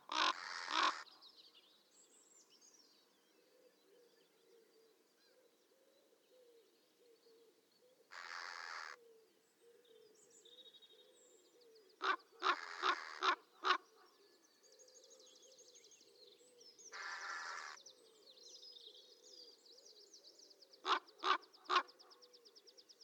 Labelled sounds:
Northern Raven (Corvus corax)
- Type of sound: call